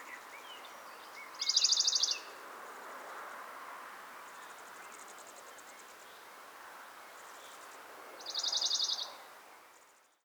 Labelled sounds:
Western Bonelli's Warbler (Phylloscopus bonelli)
- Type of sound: song